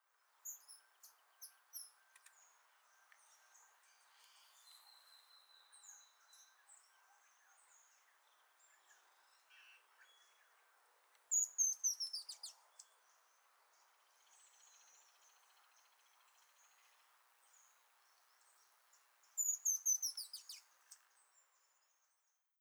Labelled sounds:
Rufous-tailed Hummingbird (Amazilia tzacatl)
- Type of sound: song
- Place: Santa Ana, Provincia de San José (United World College Costa Rica), Costa Rica
- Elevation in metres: 900
- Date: 2015-12-10 06:00
- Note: Distance to bird about 3m. Recording made with a ZoomH1, SoundProfessional stereo mics and gain at 70. Calling from exposed perch on leafless twig of a short-tree/tall shrub approx. 4m in height. Recording cleaned-up/edited with Audacity